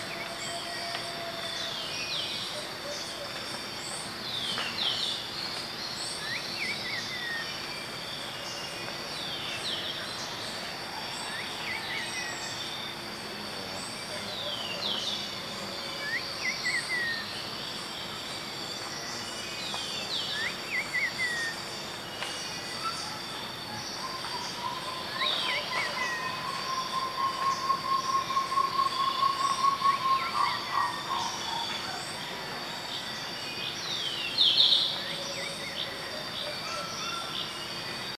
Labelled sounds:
Golden-faced Tyrannulet (Zimmerius chrysops)
- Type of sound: dawn song